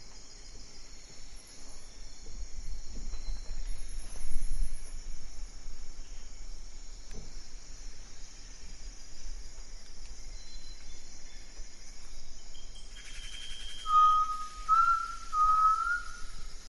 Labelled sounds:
Undulated Tinamou (Crypturellus undulatus)
- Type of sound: song